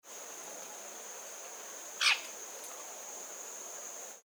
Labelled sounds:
Fire-crested Alethe (Alethe castanea)
- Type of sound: call
- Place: Kirimia, Semuliki National Park, Bundibugyo, Western Region, Uganda
- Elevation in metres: 700
- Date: 2015-03-09 10:46